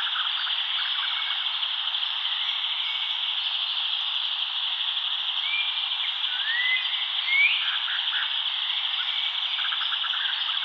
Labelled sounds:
Tanzanian Illadopsis (Illadopsis distans)